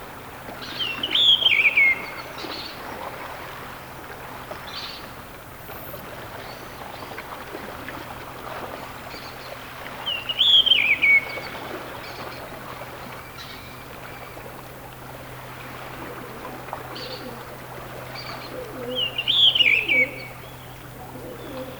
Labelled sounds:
Blue Rock Thrush (Monticola solitarius)